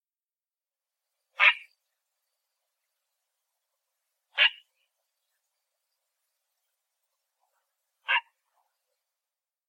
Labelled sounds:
Purple Heron (Ardea purpurea)
- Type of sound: flight call
- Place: Rosnay, Indre, Centre, France
- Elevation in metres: 100
- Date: 2015-07-25 18:14